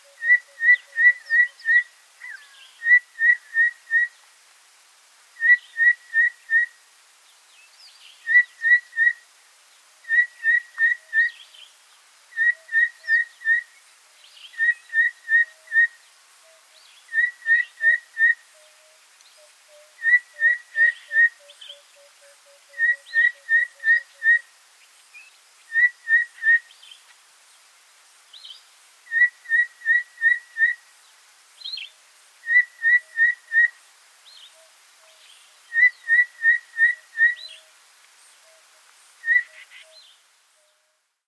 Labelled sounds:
Cape Batis (Batis capensis)
- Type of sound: song